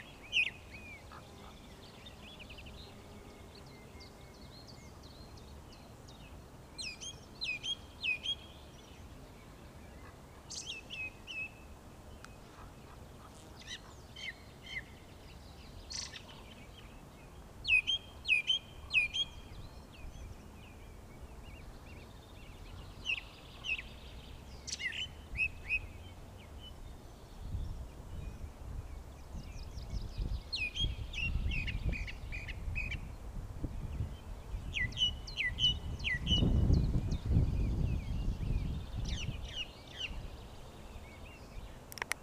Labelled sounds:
Ring Ouzel (Turdus torquatus)
- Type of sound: song